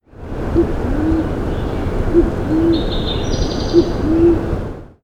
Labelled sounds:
Band-tailed Pigeon (Patagioenas fasciata)
- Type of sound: song
- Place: Ramsey Canyon, Cochise, Arizona, United States
- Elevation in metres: 1800
- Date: 2017-07-27 10:00